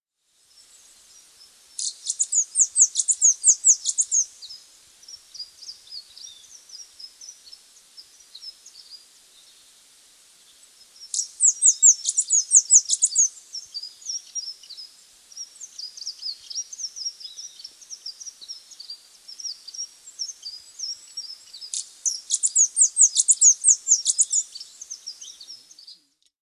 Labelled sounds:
Tyrian Metaltail (Metallura tyrianthina)